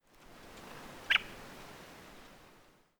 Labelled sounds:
Barbary Partridge (Alectoris barbara)
- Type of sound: call
- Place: Oasis de Midès, Tamerza, Tozeur, Tunisia
- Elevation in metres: 360
- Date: 2016-02-20 17:45